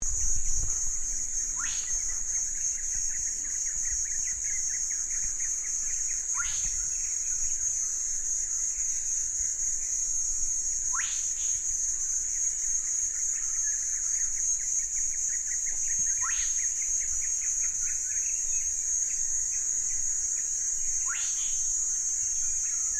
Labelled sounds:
Mountain Sooty Boubou (Laniarius poensis)
- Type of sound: call
- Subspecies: poensis
- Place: Moka-Biao Trail, Bioko Sur, Equatorial Guinea
- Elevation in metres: 1600
- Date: 2014-12-23 08:30
- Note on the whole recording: Bird was calling from dense understory in mature secondary growth in Afromontane forest above Moka, Bioko Sur. A second bird can be heard responding around 0:49